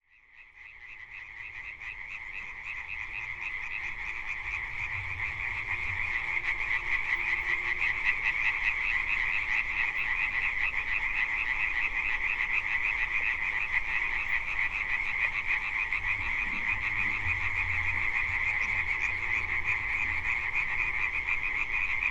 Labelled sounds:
Common Tree Frog (Hyla arborea)
- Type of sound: advertisement call
- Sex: male
- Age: adult
- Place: Arrondissement de Pontivy (near Campénéac), Morbihan, Brittany, La Motte ouest, France
- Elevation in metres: 80
- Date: 2024-04-05 23:30